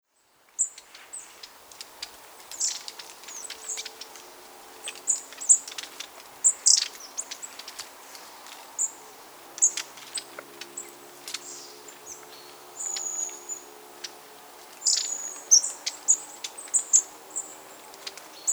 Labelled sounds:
Long-tailed Tit (Aegithalos caudatus)
- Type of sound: call
- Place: Naturpark Stromberg-Heuchelberg, Baden-Württemberg, Germany
- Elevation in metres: 380
- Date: 2014-11-22
- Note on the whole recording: A flock of Long-tailed Tits foraging in bushes, young and old trees. Sunset in mixed forest